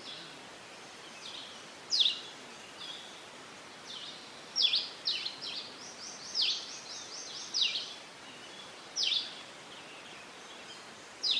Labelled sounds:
Chivi Vireo (Vireo chivi)
- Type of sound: song